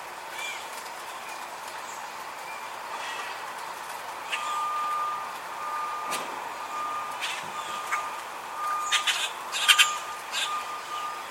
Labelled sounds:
Common Grackle (Quiscalus quiscula)
- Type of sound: flight call